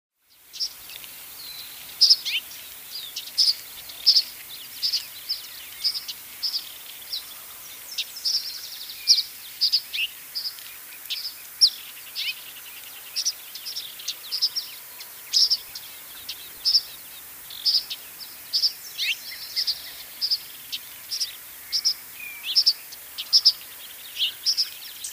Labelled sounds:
Tree Swallow (Tachycineta bicolor)
- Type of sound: flight call
- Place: Monument Rd and nearby trails, Tijuana River Valley, San Diego, California, United States
- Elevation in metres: 10
- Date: 2019-06-26 06:47
- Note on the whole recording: diving on and circling perched Northern Harrier